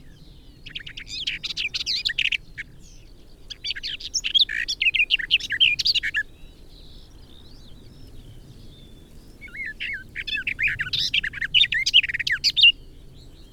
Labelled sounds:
Garden Warbler (Sylvia borin)
- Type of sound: song